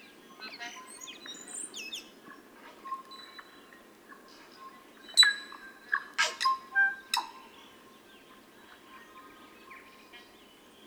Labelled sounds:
Tui (Prosthemadera novaeseelandiae)
- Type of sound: song